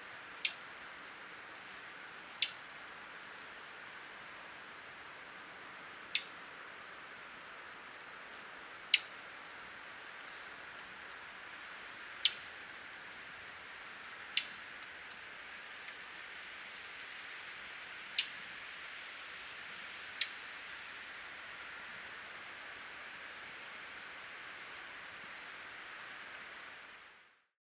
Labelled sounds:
Red Fox Sparrow (Passerella iliaca)
- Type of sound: call